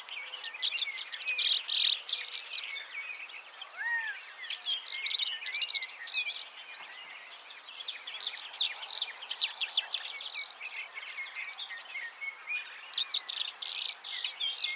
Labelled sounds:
Lark Sparrow (Chondestes grammacus)
- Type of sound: song